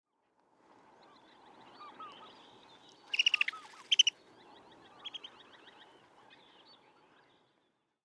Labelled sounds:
Long-billed Dowitcher (Limnodromus scolopaceus)
- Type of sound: flushed call
- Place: Barrow, North Slope Borough, Alaska, United States
- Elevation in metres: 0
- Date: 2017-06-11 03:43